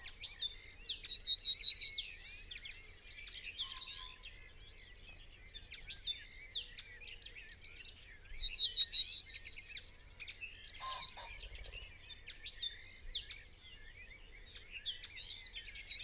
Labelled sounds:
Yellowhammer (Emberiza citrinella)
- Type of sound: song